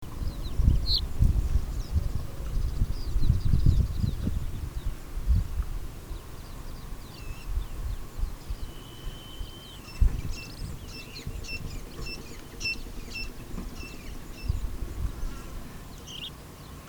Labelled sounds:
Ashy-crowned Sparrow-Lark (Eremopterix griseus)
- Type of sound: call
- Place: saldi pond, India
- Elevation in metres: 2
- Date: 2010-10-02